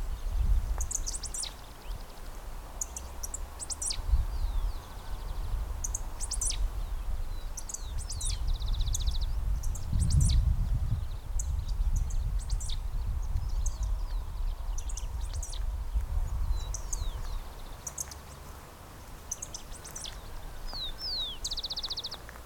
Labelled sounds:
Pampa Finch (Embernagra platensis)